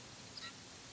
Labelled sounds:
Trumpeter Finch (Bucanetes githagineus)
- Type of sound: flight call, nocturnal flight call
- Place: Province de Boulemane, Fès-Meknès, Morocco
- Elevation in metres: 950
- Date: 2020-06-02 02:50